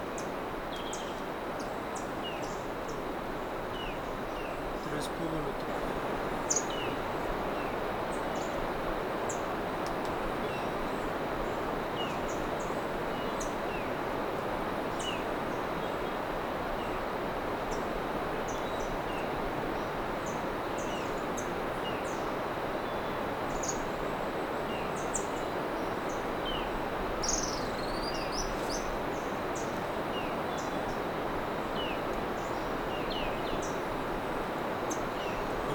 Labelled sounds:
Variegated Bristle Tyrant (Pogonotriccus poecilotis)